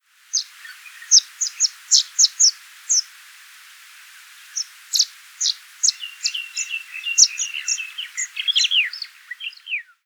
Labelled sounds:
Scaly-feathered Weaver (Sporopipes squamifrons)
- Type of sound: call
- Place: Klerksdorp, Southern DC, North West, South Africa
- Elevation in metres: 1400
- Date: 2019-08-03 14:30
- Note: Birds calling to each other in very dry area from low bushes along the road